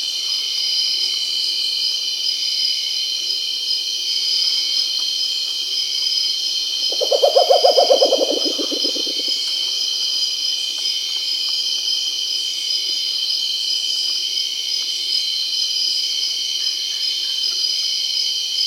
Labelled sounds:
Band-bellied Owl (Pulsatrix melanota)